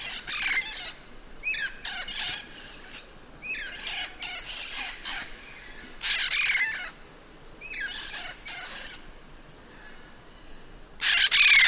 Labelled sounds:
Red-crowned Amazon (Amazona viridigenalis)
- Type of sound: song
- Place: Parque ecologico colonia la libertad Ciudad Victoria, Tamaulipas, Mexico
- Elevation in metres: 400
- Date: 2016-03-31 17:00